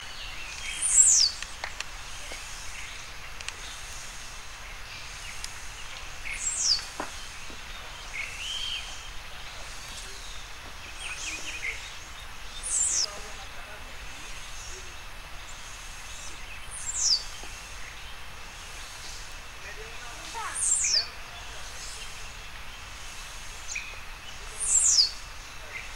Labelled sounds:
Blue-black Grassquit (Volatinia jacarina)
- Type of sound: song
- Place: Campamento Río Lacandon, Chiapas, Mexico
- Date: 2003-04-11 12:00
- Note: ID certainty 100%. (Archiv. tape 164 side A track 44 seq. A)